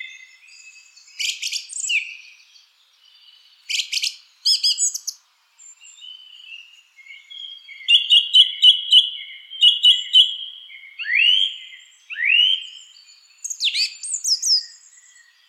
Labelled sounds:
Song Thrush (Turdus philomelos)
- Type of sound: song